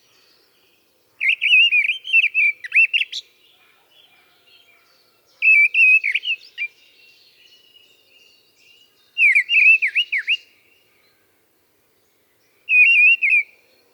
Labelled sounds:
Mistle Thrush (Turdus viscivorus)
- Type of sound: song